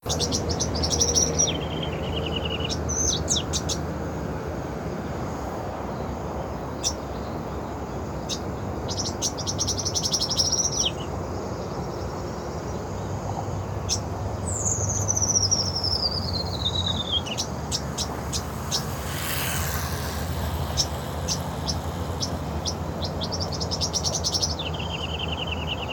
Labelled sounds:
Tawny Grassbird (Cincloramphus timoriensis)
- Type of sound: song
- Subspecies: alisteri
- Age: adult
- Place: Nudgee Beach, Brisbane City, Queensland, Australia
- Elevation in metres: 0
- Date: 2020-12-01 08:50
- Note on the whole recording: call made by bird foraging on the ground under low-growing mangroves at the edge of a river; the Mangrove Gerygone (a bird of this exact microhabitat) is mimicked